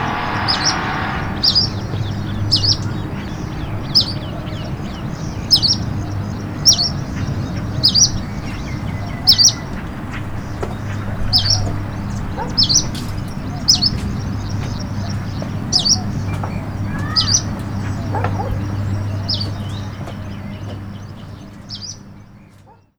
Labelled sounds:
Hume's Leaf Warbler (Phylloscopus humei)
- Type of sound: call